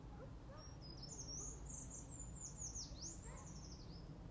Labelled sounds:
Eurasian Treecreeper (Certhia familiaris)
- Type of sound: imitation, song
- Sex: male
- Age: adult
- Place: Allonzier-la-Caille, Haute-Savoie, Auvergne-Rhône-Alpes, France
- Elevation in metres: 700
- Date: 2018-12-26 15:00
- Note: Song begins with imitation of song of Certhia brachydactyla and finishes with typical C. familiaris song